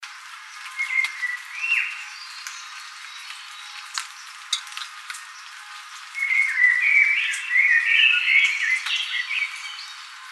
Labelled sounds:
Common Blackbird (Turdus merula)
- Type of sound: song
- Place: Augsburg, Vogelmauer 13, Germany
- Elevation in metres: 480
- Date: 2015-04-05
- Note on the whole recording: in neighbours garden -- sound was trapped